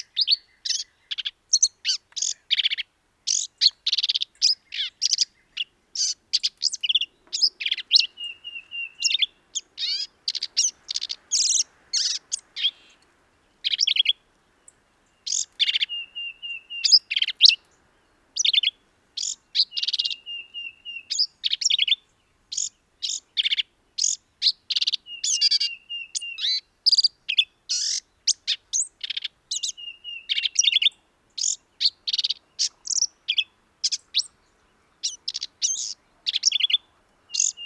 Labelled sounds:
Black-capped Vireo (Vireo atricapilla)
- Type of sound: song